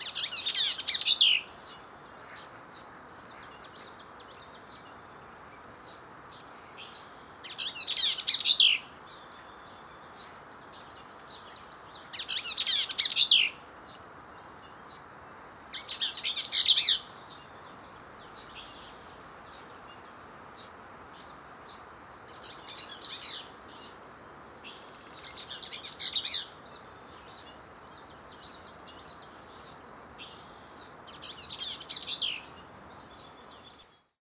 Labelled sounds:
Bell's Vireo (Vireo bellii)
- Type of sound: song